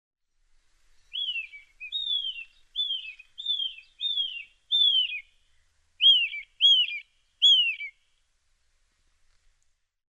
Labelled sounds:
Shining Bronze Cuckoo (Chrysococcyx lucidus)
- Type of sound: call
- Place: Philip Island, Victoria, Australia
- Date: 2023-10-11 14:00